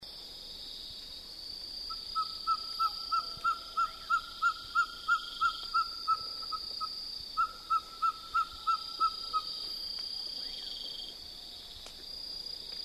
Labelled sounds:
Ferruginous Pygmy Owl (Glaucidium brasilianum)
- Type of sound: Song
- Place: Maturin-La Pica, Venezuela
- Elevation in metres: 50
- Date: 2007-03-18
- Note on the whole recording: No playback, but bird following